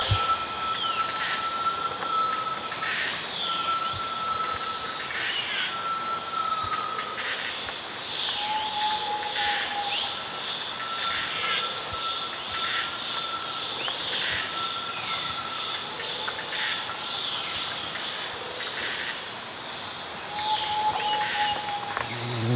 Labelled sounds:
Great Tinamou (Tinamus major)
- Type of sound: song
- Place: Gareno Lodge, Napo, Ecuador
- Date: 2006-02-17 17:30
- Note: ID certainty 100%. (Archiv. tape 193 side A track 11 seq. A)